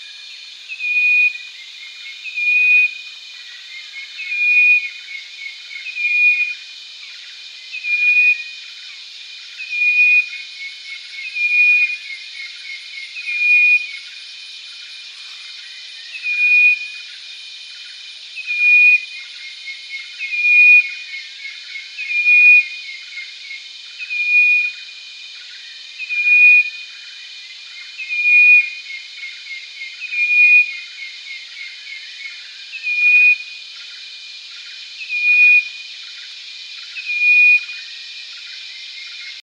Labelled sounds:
Striped Wren-Babbler (Kenopia striata)
- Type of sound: song